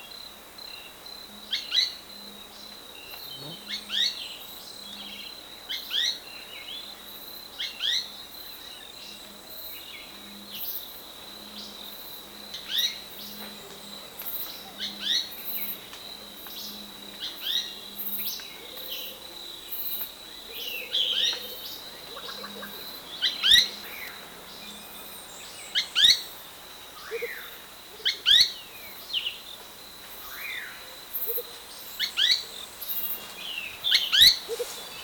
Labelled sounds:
Azara's Spinetail (Synallaxis azarae)
- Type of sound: song